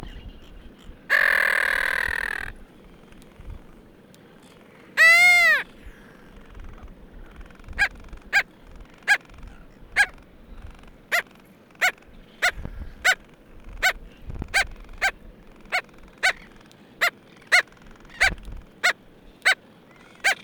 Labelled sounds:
Bridled Tern (Onychoprion anaethetus)
- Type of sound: call
- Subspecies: anaethetus
- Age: adult
- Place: Lady Eliott Island Airstrip (near Bogie), Gladstone Regional, Queensland, Australia
- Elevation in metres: 0
- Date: 2019-11-25 10:56
- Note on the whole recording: record near the nest around our cabin